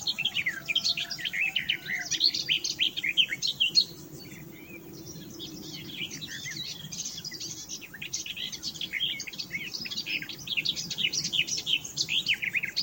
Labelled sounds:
Garden Warbler (Sylvia borin)
- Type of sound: song